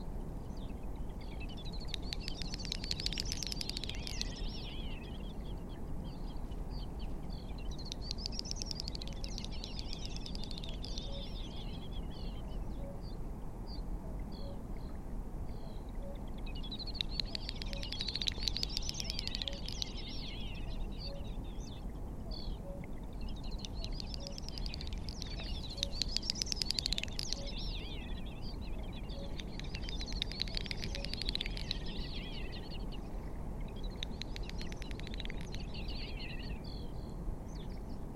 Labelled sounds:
Great Snipe (Gallinago media)